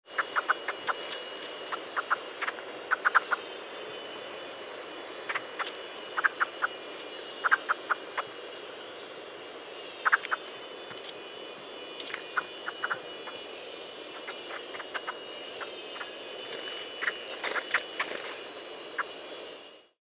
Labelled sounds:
Song Wren (Cyphorhinus phaeocephalus)
- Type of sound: call
- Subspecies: lawrencii
- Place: Pipeline road, Panama
- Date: 2015-02-25 10:00